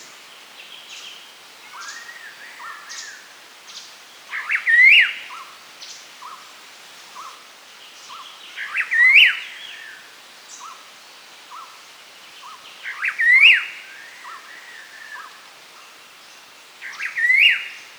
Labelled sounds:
Malayan Laughingthrush (Trochalopteron peninsulae)
- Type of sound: call, song
- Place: Peninsular Malaysia (near Tanah Rata), Pahang, Malaysia
- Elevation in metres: 1700
- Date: 1983-01-18 09:00